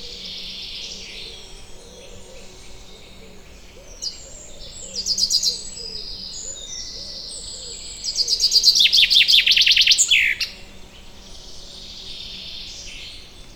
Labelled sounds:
Common Chaffinch (Fringilla coelebs)
- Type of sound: song